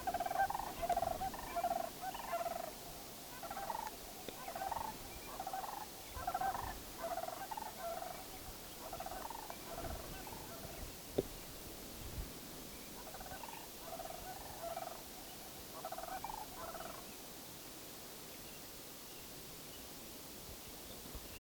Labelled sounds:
Sandhill Crane (Antigone canadensis)
- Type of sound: call